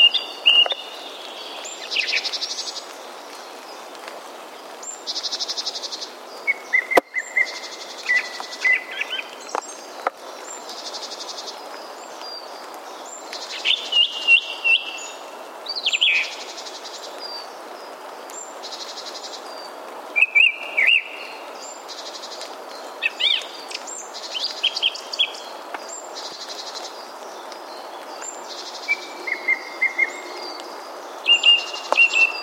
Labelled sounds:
Song Thrush (Turdus philomelos)
- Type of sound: song